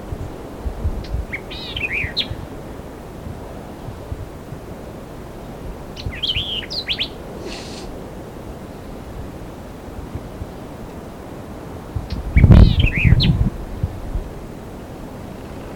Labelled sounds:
White-eyed Vireo (Vireo griseus)
- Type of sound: song